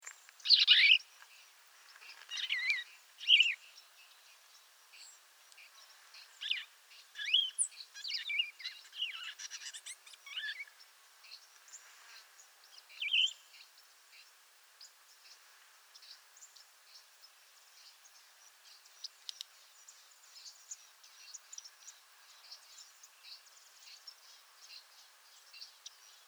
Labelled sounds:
Plumbeous Vireo (Vireo plumbeus)
- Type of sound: call, song
- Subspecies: plumbeus
- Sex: male
- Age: adult
- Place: San Bernardino National Wildlife Refuge, Cochise County, Arizona, United States
- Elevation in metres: 1100
- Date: 2020-09-12 08:43
- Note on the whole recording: intermittent (nothing 0:14 to 0:42) song with complex song (or subsong?) from a migrant foraging 2-4 m up in a mesquite; one raspy call after 2:11